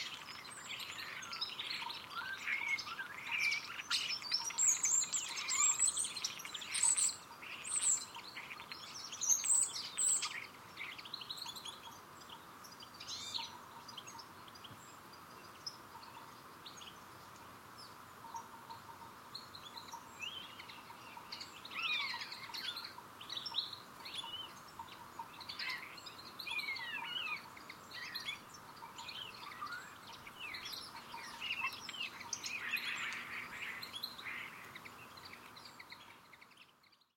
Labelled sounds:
Common Starling (Sturnus vulgaris)